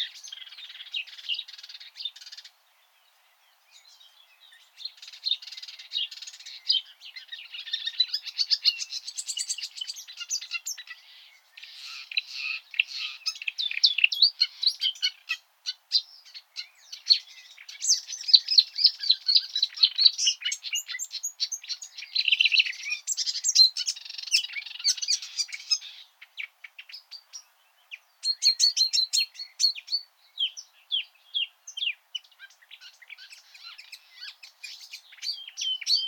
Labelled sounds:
Marsh Warbler (Acrocephalus palustris)
- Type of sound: song